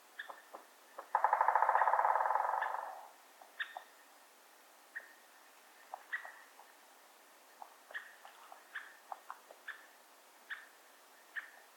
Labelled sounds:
White-backed Woodpecker (Dendrocopos leucotos)
- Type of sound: alarm call, call, drumming
- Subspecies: leucotos
- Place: Bieszczady Mts., Gmina Lutowiska (near Zatwarnica), Powiat bieszczadzki, Podkarpackie, Poland
- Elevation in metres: 550
- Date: 2020-03-09 16:25
- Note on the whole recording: drumming in 0:01, 0:28, exciting call: 1:27